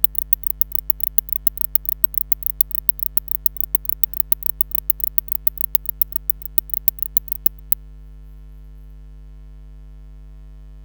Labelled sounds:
Hvar Saw Bush-cricket (Barbitistes kaltenbachi)
- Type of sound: calling song